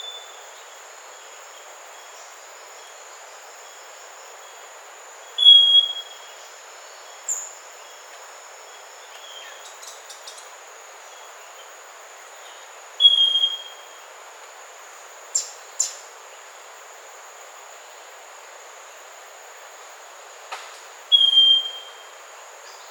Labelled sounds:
Southern Nightingale-Wren (Microcerculus marginatus)
- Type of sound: song